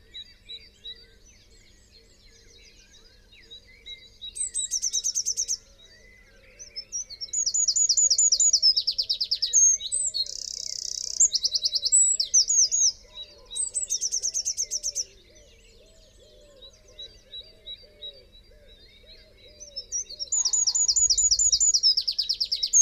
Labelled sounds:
Eurasian Wren (Troglodytes troglodytes)
- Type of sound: song